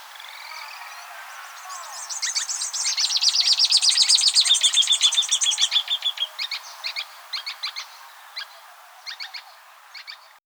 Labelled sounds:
Rufous-eared Brushfinch (Atlapetes rufigenis)
- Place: Sucre District (near Micuypampa), Celendín, Cajamarca, Peru
- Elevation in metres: 3800
- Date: 2023-12-04 16:30
- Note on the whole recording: same as XC855327